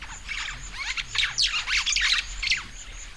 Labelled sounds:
White-browed Sparrow-Weaver (Plocepasser mahali)
- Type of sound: song
- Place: Lake Natron Tented Camp, Tanzania
- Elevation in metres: 600
- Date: 2017-02-16 06:55
- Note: Natural vocalization from 5 birds flying around tent